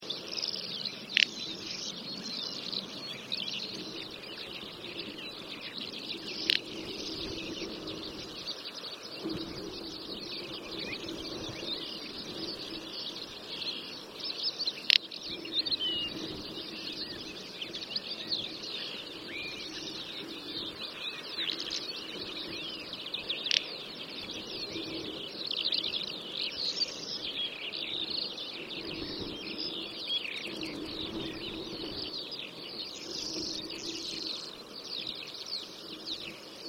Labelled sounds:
Little Bustard (Tetrax tetrax)
- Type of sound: call
- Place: Alfés, el Segrià, Catalunya, Spain
- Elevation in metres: 220
- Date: 2022-05-13 20:00